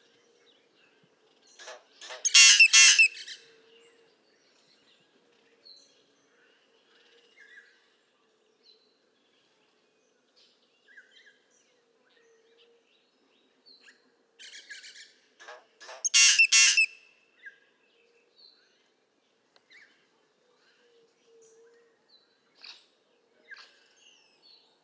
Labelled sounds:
Mexican Cacique (Cassiculus melanicterus)
- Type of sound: call